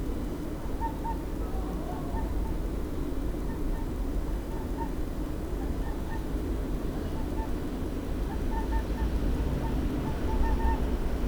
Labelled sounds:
Whooper Swan (Cygnus cygnus)
- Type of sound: nocturnal flight call
- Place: Dirigentvägen, Sweden
- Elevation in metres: 30
- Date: 2024-03-15 18:49